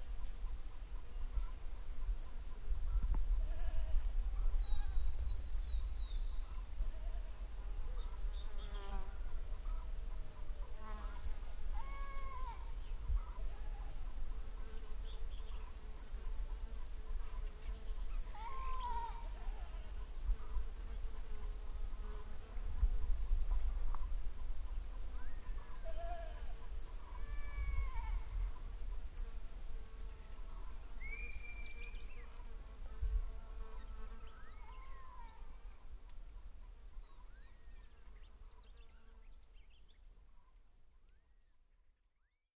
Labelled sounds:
Piura Chat-Tyrant (Ochthoeca piurae)
- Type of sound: call